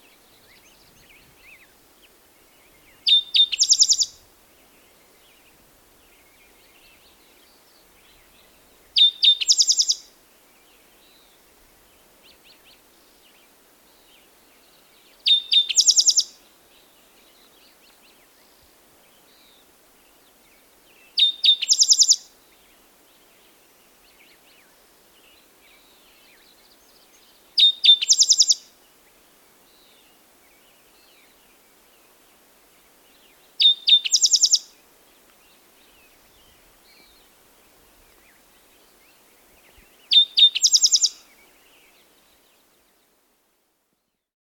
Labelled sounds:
Spotted Towhee (Pipilo maculatus)
- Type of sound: song